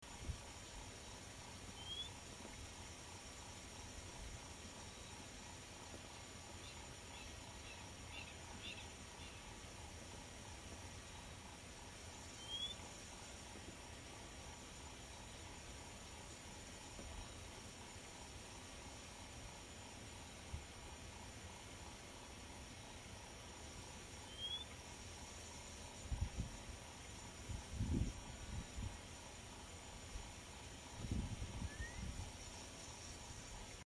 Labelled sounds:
White Monjita (Xolmis irupero)
- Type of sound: call
- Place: Ruta 9, Rocha, Uruguay
- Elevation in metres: 00
- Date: 2009-04-10 4:40
- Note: moonlight vocalization?